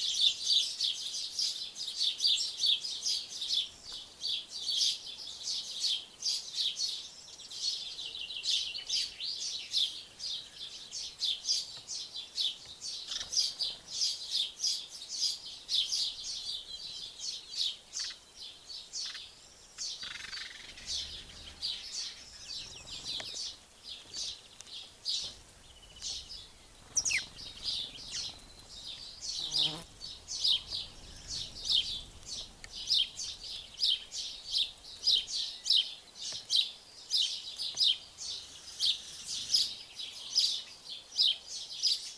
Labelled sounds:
House Sparrow (Passer domesticus)